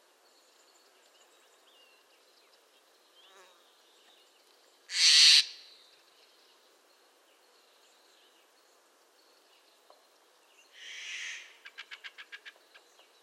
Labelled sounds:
Steller's Jay (Cyanocitta stelleri)
- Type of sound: call